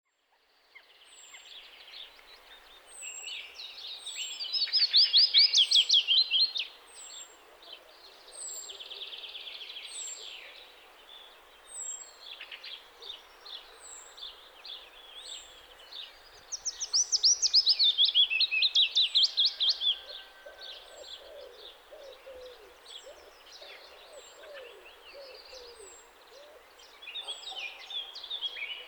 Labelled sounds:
Willow Warbler (Phylloscopus trochilus)
- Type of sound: song
- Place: Gmina Lipowiec Kościelny (near Mlawa), Mława County, Masovian Voivodeship, Poland
- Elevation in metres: 140
- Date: 2015-04-21 07:00